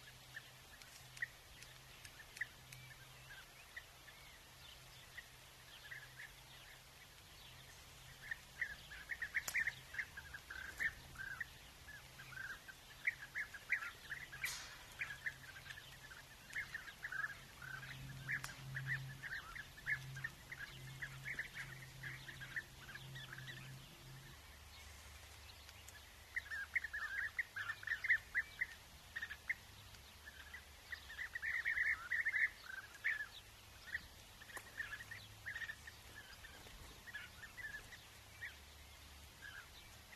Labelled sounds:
European Bee-eater (Merops apiaster)